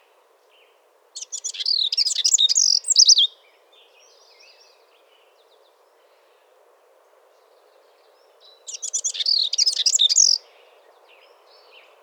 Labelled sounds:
House Wren (Troglodytes aedon)
- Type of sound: song